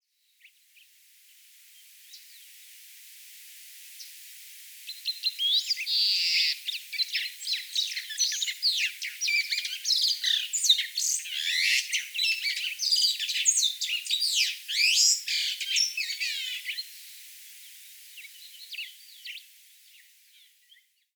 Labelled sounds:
Long-tailed Meadowlark (Leistes loyca)
- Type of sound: Collective calls
- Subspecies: loyca
- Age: adult
- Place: Cerro Manquehue, Chile
- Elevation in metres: 1500
- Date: 2020-09-15 11:00